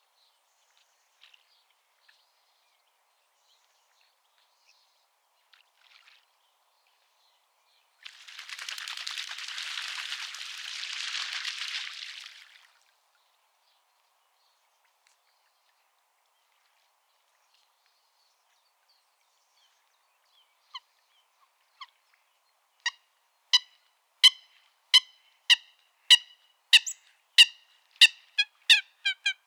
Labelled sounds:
Eurasian Coot (Fulica atra)